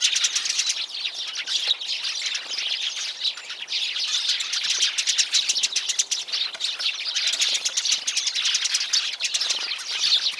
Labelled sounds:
Eurasian Tree Sparrow (Passer montanus)
- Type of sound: call